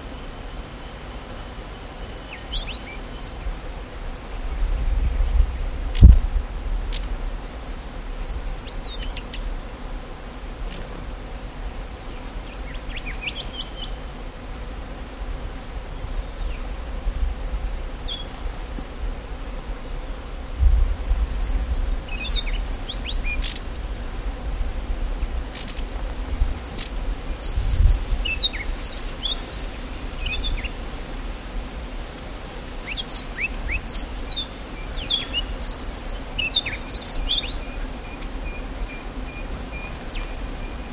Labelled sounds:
Speckled Warbler (Pyrrholaemus sagittatus)
- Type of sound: song